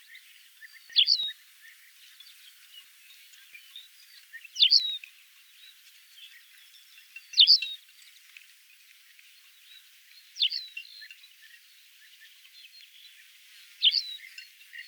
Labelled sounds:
Tawny Pipit (Anthus campestris)
- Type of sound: song
- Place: Izvoarele, Comuna Izvoarele, Județul Tulcea, Romania
- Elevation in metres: 170
- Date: 2014-06-23 12:00